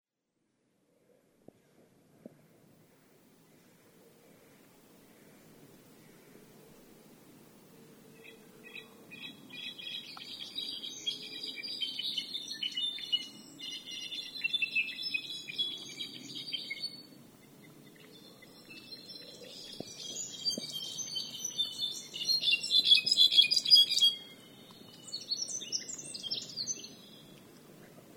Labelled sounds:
Brown-backed Solitaire (Myadestes occidentalis)
- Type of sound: song
- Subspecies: occidentalis
- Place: Paraiso Azul, Guatemala
- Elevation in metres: 1800
- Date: 2010-11-25 07:00
- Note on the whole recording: Pine/oak woodland